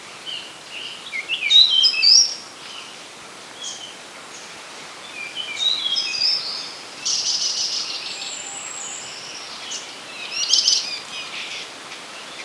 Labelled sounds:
Mountain Fulvetta (Alcippe peracensis)
- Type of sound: call, song
- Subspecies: peracensis
- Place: Cameron Highlands (near Tanah Rata), Pahang, Malaysia
- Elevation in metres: 1700
- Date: 1983-01-17 10:10
- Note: Small flock in stunted mossy forest near summit of Gunung Jasar at 1700m